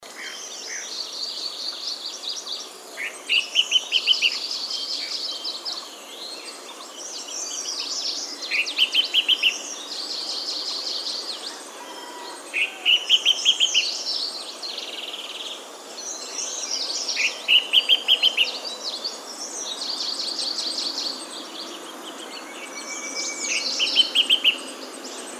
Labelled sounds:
Flavescent Bulbul (Pycnonotus flavescens)
- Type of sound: song
- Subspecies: sordidus
- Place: east of Ho Tuyen Lam Lake, Dalat Plateau, Lam Ha District, Lâm Đồng, Vietnam
- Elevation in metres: 1500
- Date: 2014-03-09 06:52
- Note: Probably same bird as XC201052